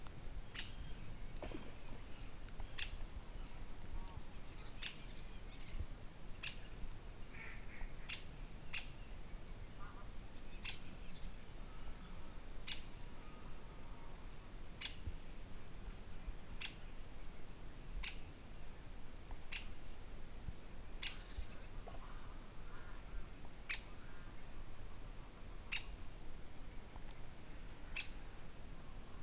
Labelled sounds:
Great Spotted Woodpecker (Dendrocopos major)
- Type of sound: alarm call, call
- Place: Görlitz (near Hähnichen), Dresden, Sachsen, Germany
- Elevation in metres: 150
- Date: 2018-08-11 15:30